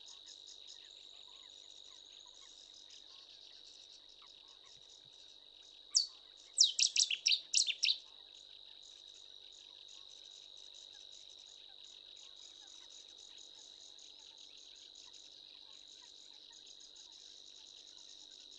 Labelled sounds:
Cetti's Warbler (Cettia cetti)
- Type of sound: song